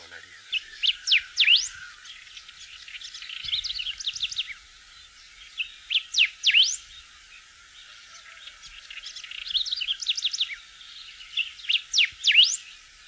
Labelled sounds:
Golden-billed Saltator (Saltator aurantiirostris)
- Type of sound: song
- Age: adult
- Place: Paclín, Catamarca, Argentina
- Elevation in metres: 1100
- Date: 2005-11-20 09:00
- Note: Songs of a perched saltator, probably a territorial male. Found in secondary natural woodland and pastures